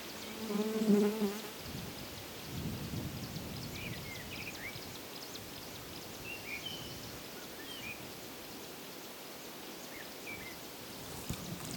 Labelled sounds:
Chinese Thrush (Turdus mupinensis)
- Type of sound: song